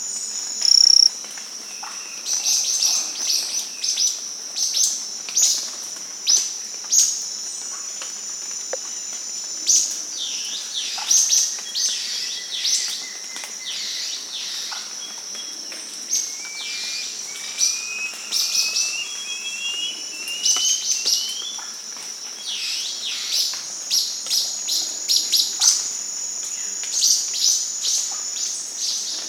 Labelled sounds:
Common Scale-backed Antbird (Willisornis poecilinotus)
- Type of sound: call, song
- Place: Cabo Frio, Amazonas, Brazil
- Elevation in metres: 140
- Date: 2018-06-27 06:29
- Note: Two call types. Percnostola rufifrons song heard in background (not seen, recording grade C)